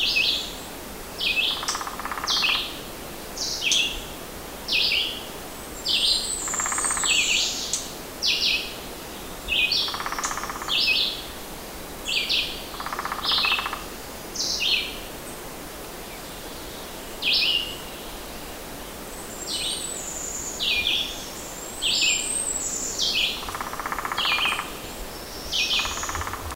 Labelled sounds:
Red-eyed Vireo (Vireo olivaceus)
- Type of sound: song